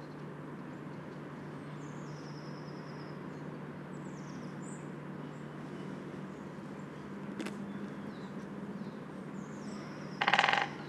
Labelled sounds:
Great Spotted Woodpecker (Dendrocopos major)
- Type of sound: drumming